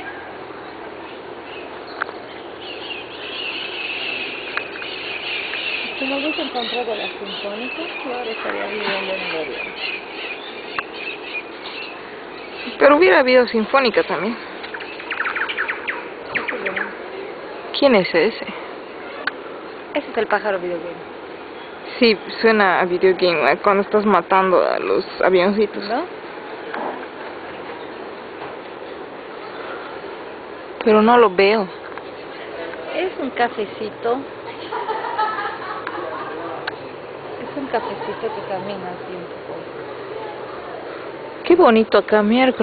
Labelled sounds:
Thrush-like Wren (Campylorhynchus turdinus)
- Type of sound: call